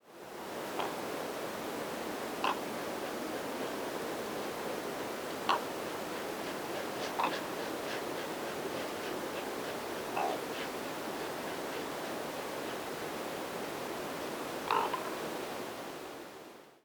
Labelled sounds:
Northern Raven (Corvus corax)
- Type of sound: flight call, wingbeats
- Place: Pada-Aruküla, Viru-Nigula Parish, Lääne-Viru County, Estonia
- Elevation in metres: 70
- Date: 2023-10-27 09:00